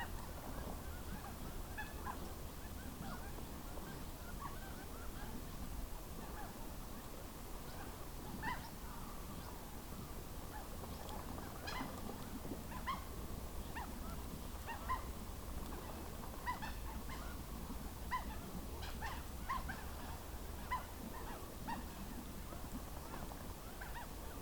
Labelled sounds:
Mandarin Duck (Aix galericulata)
- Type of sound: call